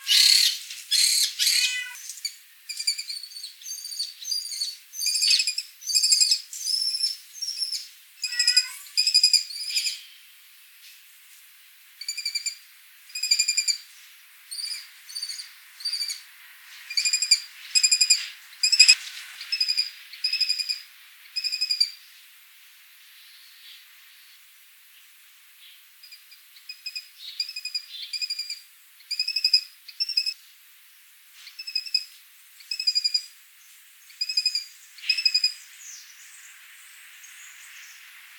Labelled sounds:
Lesser Kestrel (Falco naumanni)
- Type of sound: call
- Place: Saint-Pons-de-Mauchiens, Hérault, Languedoc-Roussillon Midi-Pyrénées, France
- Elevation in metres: 120
- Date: 2017-04-11 19:00